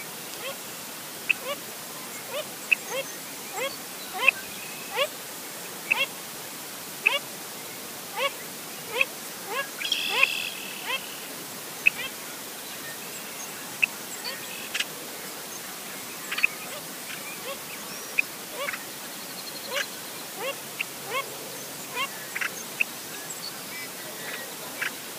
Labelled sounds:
Wilson's Phalarope (Phalaropus tricolor)
- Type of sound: call